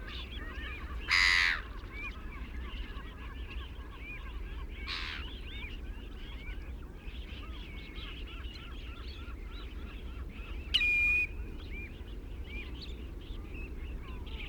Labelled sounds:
Black-headed Gull (Chroicocephalus ridibundus)
- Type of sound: call